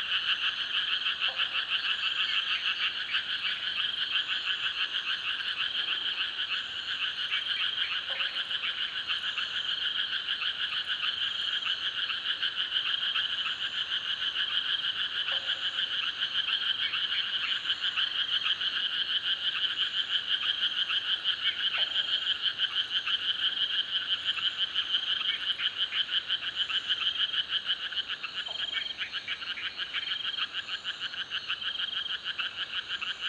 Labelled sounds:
Broad-palmed Frog (Litoria latopalmata)
- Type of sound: advertisement call